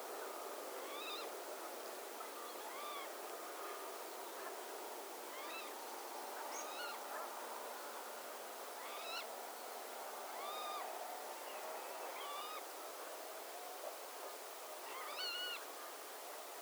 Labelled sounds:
Water Rail (Rallus aquaticus)
- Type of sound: call
- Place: Kerlouan, France
- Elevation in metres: 10
- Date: 2023-11-22 13:00